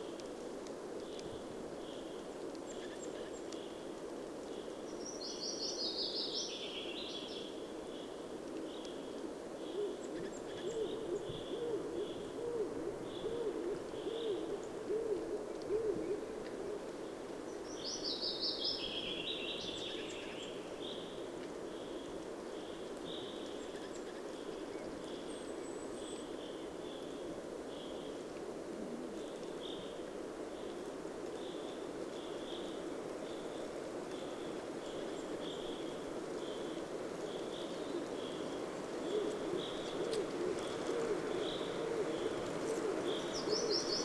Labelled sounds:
Stock Dove (Columba oenas)
- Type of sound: song